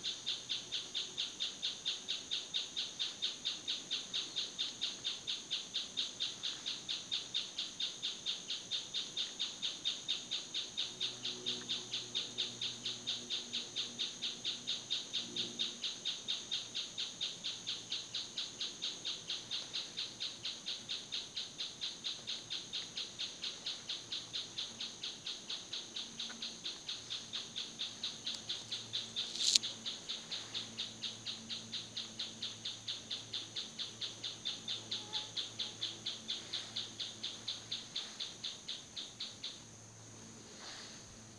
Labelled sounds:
Magdalena Tapaculo (Scytalopus rodriguezi)
- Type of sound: song